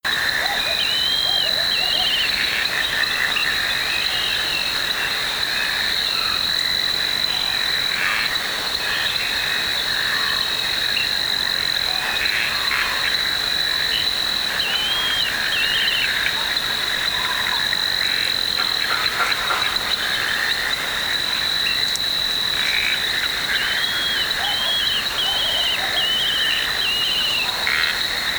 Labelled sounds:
Montane Nightjar (Caprimulgus poliocephalus)
- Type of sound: song
- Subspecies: guttifer
- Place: Luwalo-area, Ndundulu forest, Udzungwa Mts., Tanzania
- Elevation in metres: 1880
- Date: 2007-03-31 06:00
- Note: Following Nigel Cleere (2010) we call these birds (presently) for guttifer s.l. Highland grassland and huge meadow completely surrounded by tropical montane forest